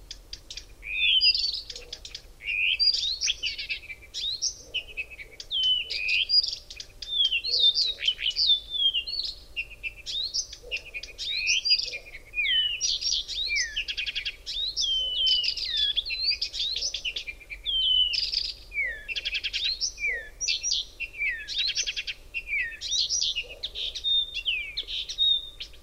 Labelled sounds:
Blyth's Reed Warbler (Acrocephalus dumetorum)